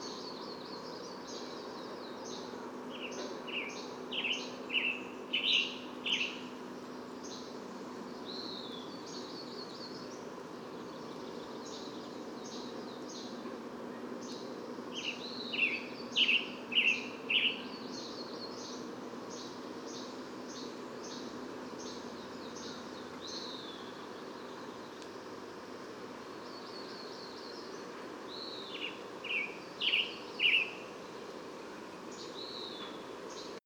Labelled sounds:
Western Tanager (Piranga ludoviciana)
- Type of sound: song